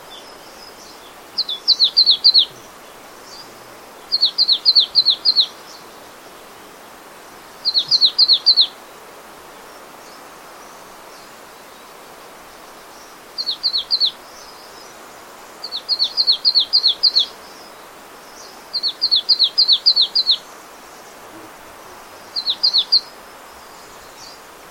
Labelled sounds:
Rufous-vented Tit (Periparus rubidiventris)
- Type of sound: call
- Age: adult
- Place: Tang Jia He Nature Reserve, Sichuan, China
- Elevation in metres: 2500
- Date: 2016-05-20 13:00